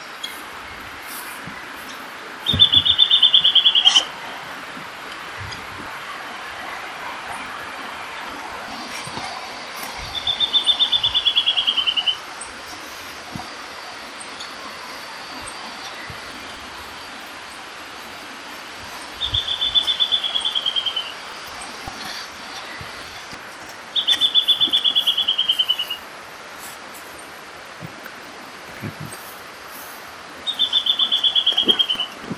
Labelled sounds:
Rufous-backed Antvireo (Dysithamnus xanthopterus)
- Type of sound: song